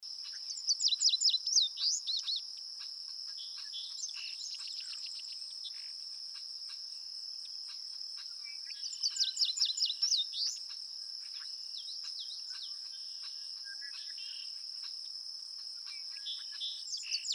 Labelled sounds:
Indigo Bunting (Passerina cyanea)
- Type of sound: song
- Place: Hisle Park, United States
- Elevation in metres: 300
- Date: 2016-07-10 08:00
- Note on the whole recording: Editing: High-pass filter, cutoff frequency 1kHz Equipment: Olympus WS-822 digital recorder with Wildtronics Mono amplified parabolic microphone